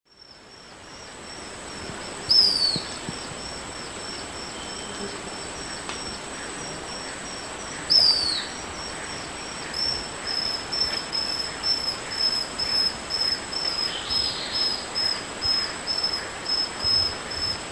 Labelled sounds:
Cinnamon Neopipo (Neopipo cinnamomea)
- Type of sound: call, song
- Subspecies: cinnamomea
- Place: Pastaza: Kapawi area, Ecuador
- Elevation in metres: 250
- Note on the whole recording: Moore et al. 2013: Bird Sounds of Ecuador DVD. Agitated pair